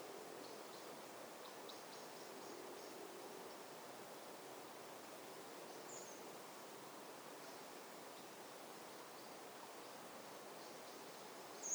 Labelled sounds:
Common Blackbird (Turdus merula)